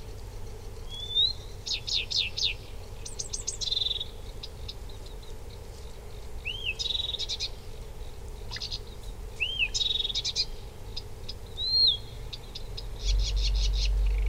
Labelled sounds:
Blyth's Reed Warbler (Acrocephalus dumetorum)